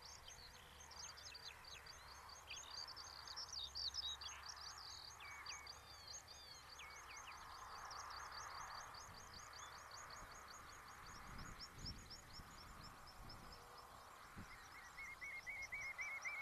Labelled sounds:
Common Redshank (Tringa totanus)